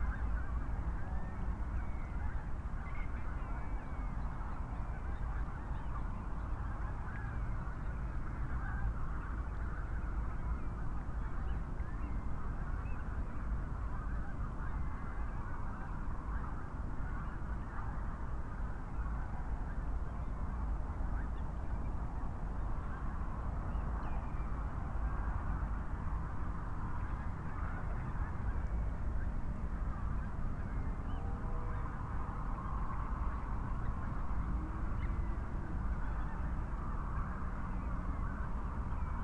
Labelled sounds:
Pink-footed Goose (Anser brachyrhynchus)